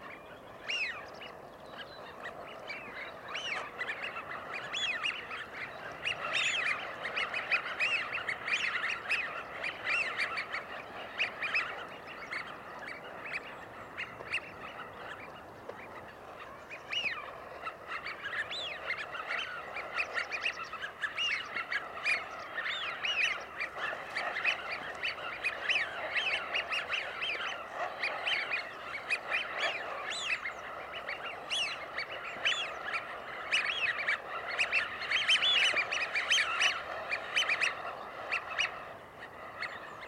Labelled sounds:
Eurasian Wigeon (Mareca penelope)
- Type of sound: call